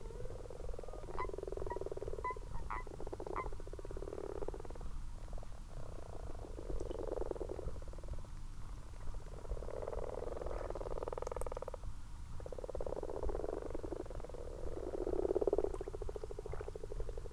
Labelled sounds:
Common Frog (Rana temporaria)
- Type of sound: advertisement call